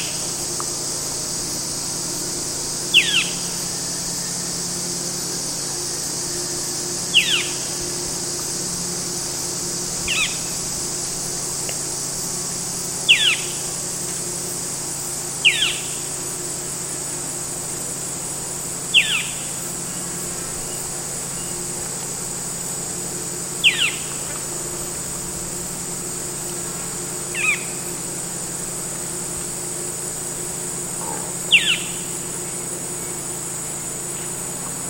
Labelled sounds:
Halmahera Cuckooshrike (Edolisoma parvulum)
- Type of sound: call